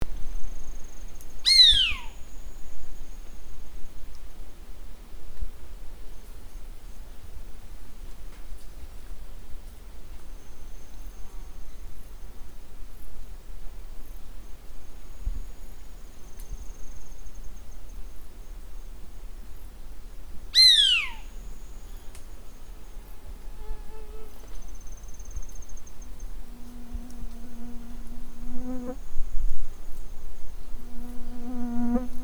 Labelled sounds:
Crane Hawk (Geranospiza caerulescens)
- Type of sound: song
- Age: adult
- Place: Morro do Chapéu, Bahia, Brazil
- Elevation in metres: 1100
- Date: 2023-01-26 17:27